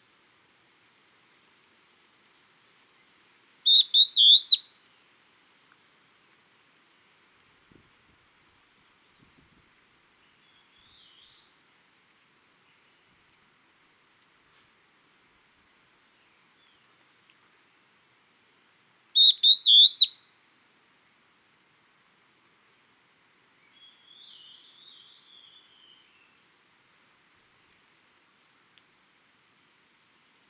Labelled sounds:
Stripe-backed Antbird (Myrmorchilus strigilatus)
- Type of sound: song